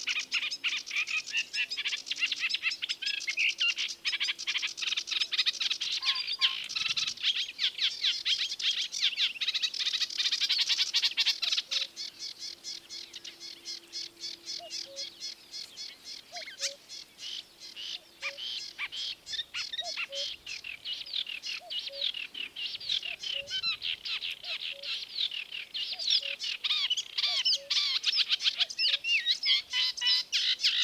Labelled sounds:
Eurasian Reed Warbler (Acrocephalus scirpaceus)
- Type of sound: song